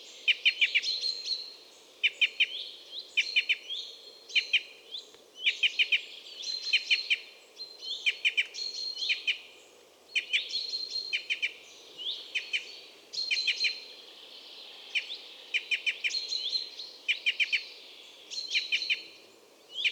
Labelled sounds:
Red Crossbill (Loxia curvirostra)